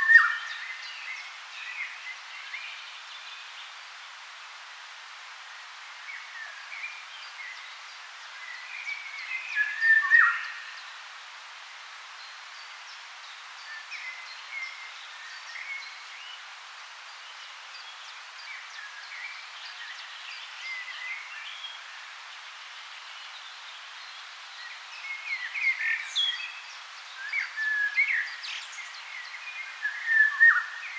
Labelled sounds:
Eurasian Golden Oriole (Oriolus oriolus)